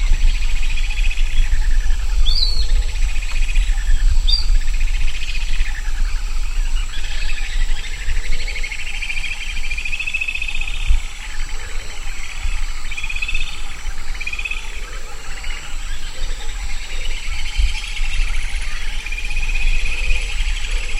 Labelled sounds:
Purus Jacamar (Galbalcyrhynchus purusianus)
- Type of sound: song